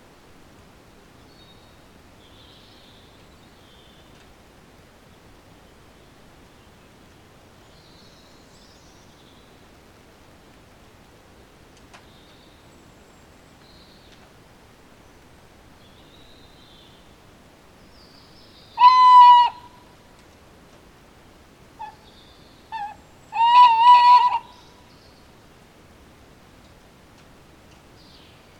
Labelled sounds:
Tawny Owl (Strix aluco)
- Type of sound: song